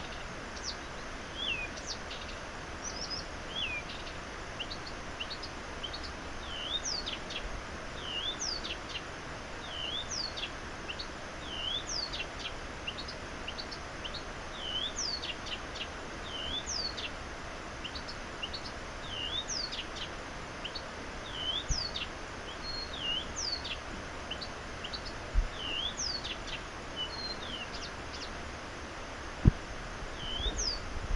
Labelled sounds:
Blyth's Reed Warbler (Acrocephalus dumetorum)
- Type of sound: song